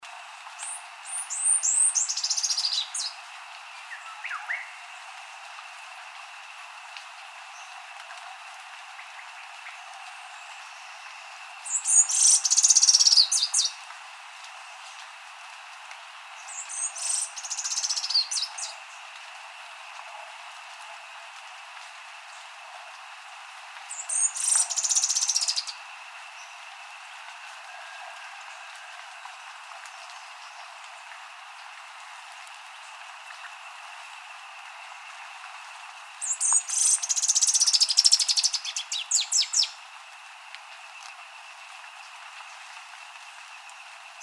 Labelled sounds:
Yellow-headed Brushfinch (Atlapetes flaviceps)
- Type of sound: cascades
- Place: Clarita Botero, Ibagué, Tolima, Colombia
- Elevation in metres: 1650
- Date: 2007-12-18 06:44
- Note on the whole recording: Pair. Jet noise filtered out as much as possible